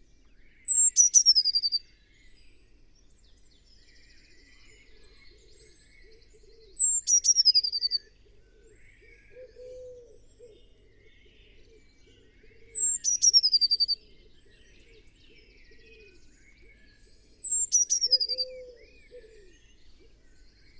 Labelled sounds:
Eurasian Blue Tit (Cyanistes caeruleus)